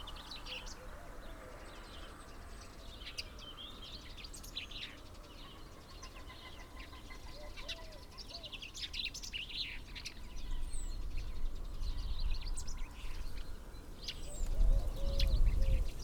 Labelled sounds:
Common Chaffinch (Fringilla coelebs)